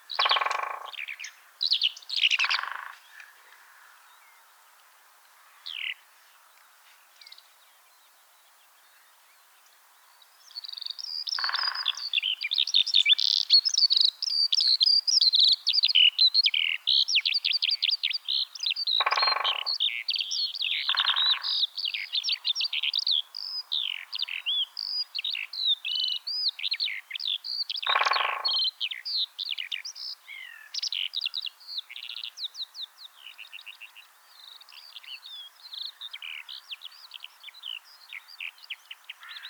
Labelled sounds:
Eurasian Skylark (Alauda arvensis)